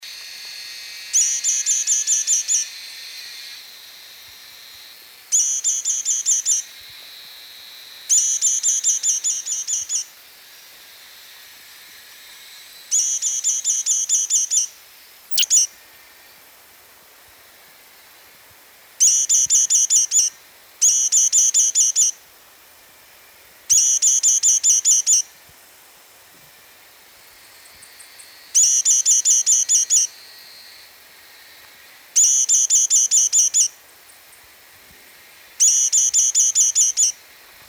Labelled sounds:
White-throated Hummingbird (Leucochloris albicollis)
- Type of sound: song
- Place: Sao Francisco Xavier, SP, Brazil
- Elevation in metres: 1450
- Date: 1998-02-23 13:30
- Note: singing in bare tree - first cut spontaneous, second after playback